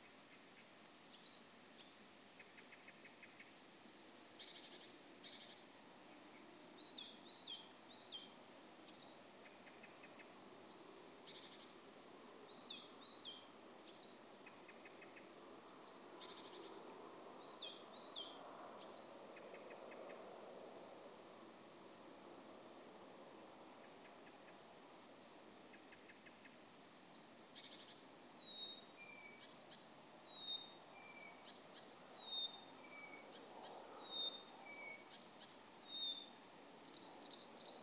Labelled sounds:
Blyth's Reed Warbler (Acrocephalus dumetorum)
- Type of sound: song